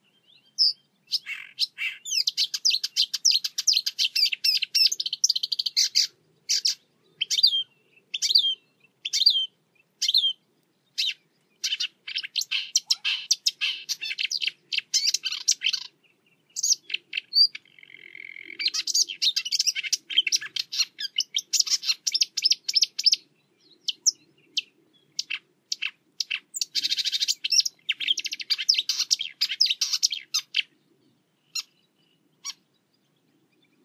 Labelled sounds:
Marsh Warbler (Acrocephalus palustris)
- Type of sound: song